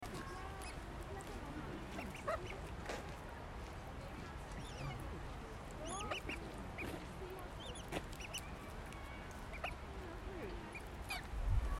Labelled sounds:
Tasmanian Nativehen (Tribonyx mortierii)
- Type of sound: begging call, people talking
- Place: Cataract Gorge Reserve (near West Launceston), Launceston City Council, Tasmania, Australia
- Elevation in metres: 10
- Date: 2022-04-20 12:15